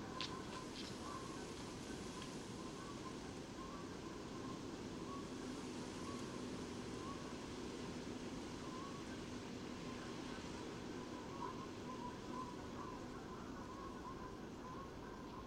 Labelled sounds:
Canada Goose (Branta canadensis)
- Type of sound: nocturnal flight call